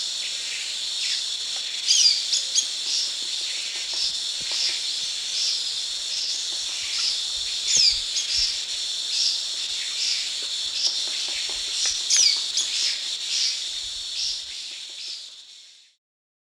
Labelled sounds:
Grey-and-buff Woodpecker (Hemicircus concretus)
- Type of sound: call